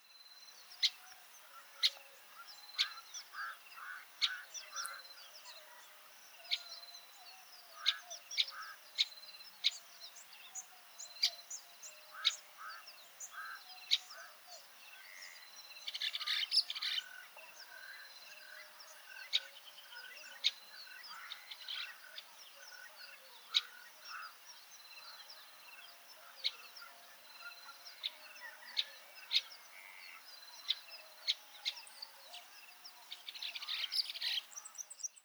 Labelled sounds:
Compact Weaver (Ploceus superciliosus)
- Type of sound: call, song
- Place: Mbuela, Kisantu, Bas-Congo, Congo (Democratic Republic)
- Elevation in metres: 550
- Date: 2017-03-26 06:45
- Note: Male calling and briefly singing twice from top of a low bush in a field